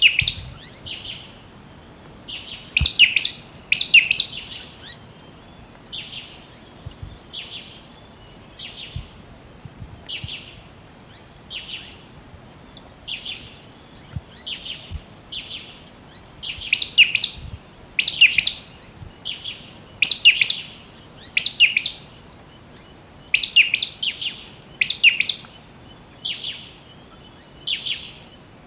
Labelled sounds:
Beautiful Jay (Cyanolyca pulchra)
- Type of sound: call